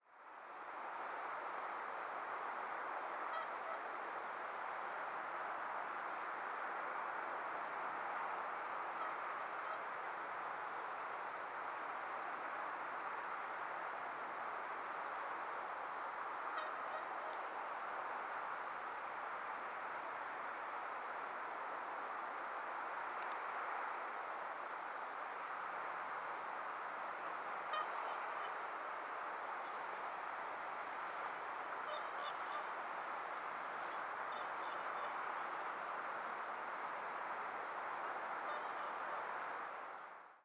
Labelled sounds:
Whooper Swan (Cygnus cygnus)
- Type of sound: nocturnal flight call
- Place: Kabeltromlebakken, Grenen, Skagen, Fredrikshavn Kommune, Denmark
- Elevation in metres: 0
- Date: 2020-10-29 23:28
- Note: Recorded with Olympus LS-P4 and Primo EM-172 microphones Filters used : High-pass filter 1000 Hz -12dB, Fade in, Fade out, amplify +15dB